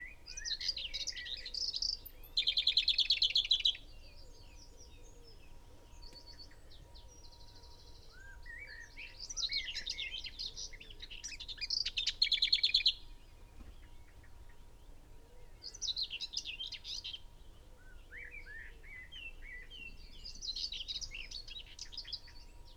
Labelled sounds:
Lesser Whitethroat (Curruca curruca)
- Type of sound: song
- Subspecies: curruca
- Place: Ryedale District (near Helperthorpe), North Yorkshire, England, United Kingdom
- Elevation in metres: 80
- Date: 2023-05-14 05:57